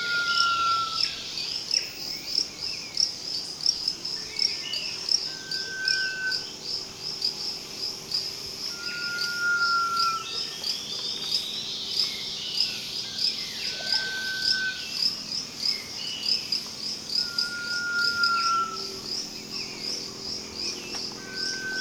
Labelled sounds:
Sunbittern (Eurypyga helias)
- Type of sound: song